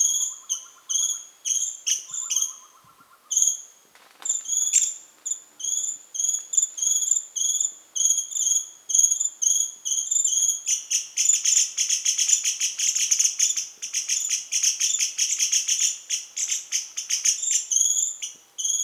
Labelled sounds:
Dark-backed Sibia (Heterophasia melanoleuca)
- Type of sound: call
- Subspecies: radcliffei
- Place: Upper Border Police Checkpoint, Doi Lang, Thailand
- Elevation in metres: 2000
- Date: 2020-12-16 17:29